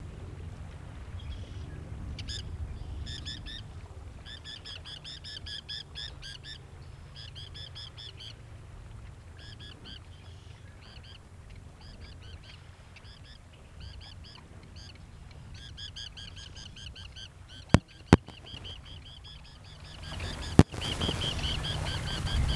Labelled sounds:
Forster's Tern (Sterna forsteri)
- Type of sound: flight call
- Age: adult
- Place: Blue Goose Trail, Sabine NWR, Cameron Parish, Louisiana, United States
- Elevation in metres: 0
- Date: 2024-03-20 11:30
- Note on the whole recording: Unmodified recording from flying bird or birds (two were flying in close proximity, neither one with a fish). Several others of its species were in vicinity. This is one of four recordings of Forster's Terns made on two dates in same vicinity, all with different calls. The first is XC883545, with Keer calls. The second, XC883549, with Ticks and a Peent call. This recording was a short distance farther along the trail from the previous one and has Screech calls (Nathan Pieplow's terminology), which are usually given by begging juveniles. One bird had a slightly shorter tail and less extensive black hood. I have photos. Gain increased when birds were flying farther away, at about 20 sec